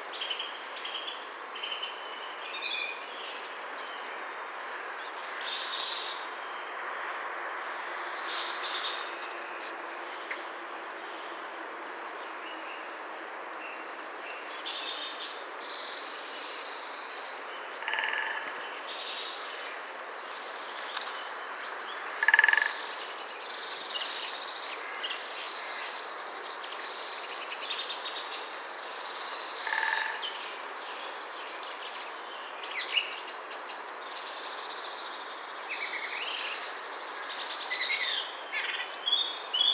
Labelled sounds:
Great Spotted Woodpecker (Dendrocopos major)
- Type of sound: drumming